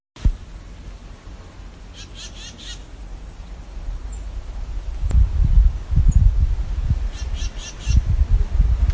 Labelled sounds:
Black-crested Titmouse (Baeolophus atricristatus)
- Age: adult
- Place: Hidalgo, Hidalgo, Nuevo León, Mexico
- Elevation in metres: 650
- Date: 2022-07-28 13:30